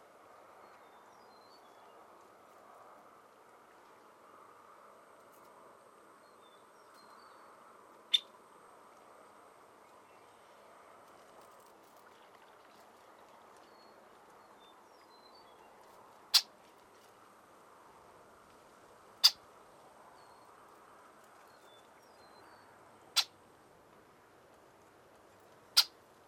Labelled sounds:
Red-winged Blackbird (Agelaius phoeniceus)